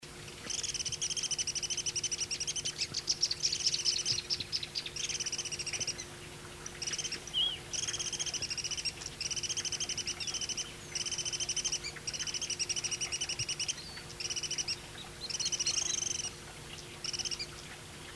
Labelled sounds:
Maquis Canastero (Asthenes heterura)
- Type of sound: call
- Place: Salta: Finca El Candado, Argentina
- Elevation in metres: 2920
- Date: 2009-03-27 07:45
- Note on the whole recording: Remarkably similar to one of my Bolivia recordings of Leptashenura fuliginiceps. Tape ref. A 597-613, -618